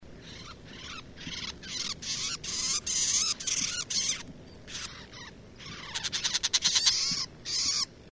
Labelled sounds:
Woodchat Shrike (Lanius senator)
- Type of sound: call
- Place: Coll del Grau, Bellaguarda, Les Garrigues, Catalunya, Spain
- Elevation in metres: 600
- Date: 2010-08-16 09:06
- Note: calls of 2 youngs begging, and call a female (same in XC61262)